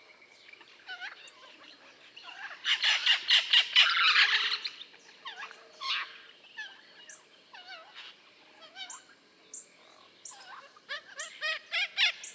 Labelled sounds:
White-fronted Amazon (Amazona albifrons)
- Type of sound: call